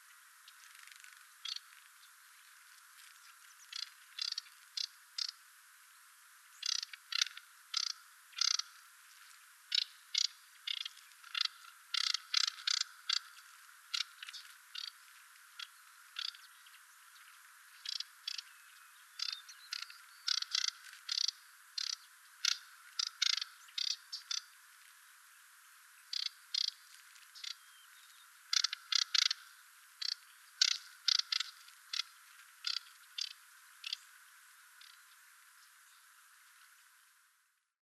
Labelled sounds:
Wrentit (Chamaea fasciata)
- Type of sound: call